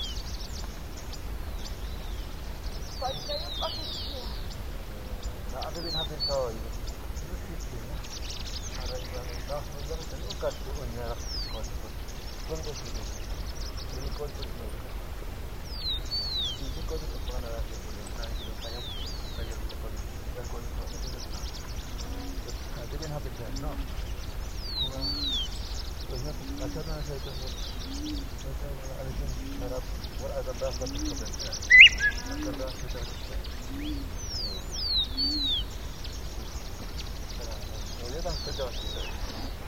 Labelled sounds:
Huayco Tinamou (Rhynchotus maculicollis)
- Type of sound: song